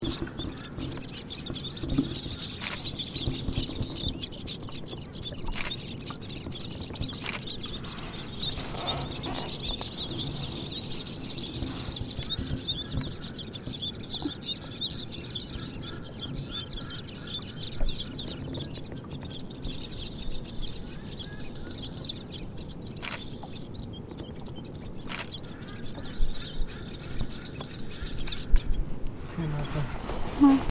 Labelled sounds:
Vieillot's Black Weaver (Ploceus nigerrimus)
- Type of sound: song
- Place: Mbam et Djerem National Park, Sanaga river, near to the WCS research station for Chimpanzee studies, Cameroon
- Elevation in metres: 700
- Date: 2019-03-04 16:00
- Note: Another recording of the same colony as XC465347 but three minutes later